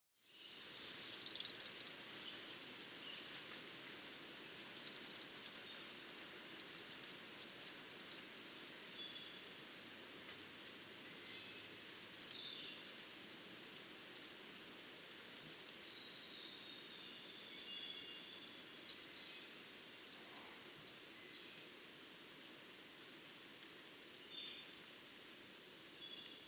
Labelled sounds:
Black-cheeked Warbler (Basileuterus melanogenys)
- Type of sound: song
- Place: Sendero los Quetzales (Cerro Punta side), Panama
- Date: 2015-03-02 9:00